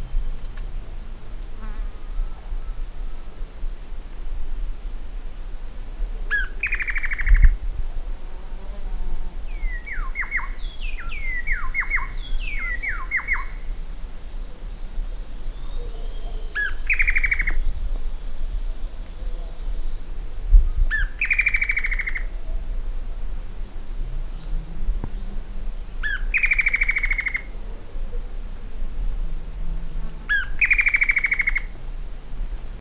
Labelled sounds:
Blackish Antbird (Cercomacroides nigrescens)
- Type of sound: call